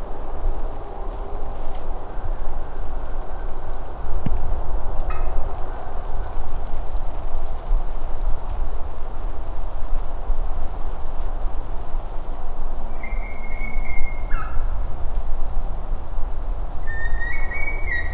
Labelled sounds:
Wild Turkey (Meleagris gallopavo)
- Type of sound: call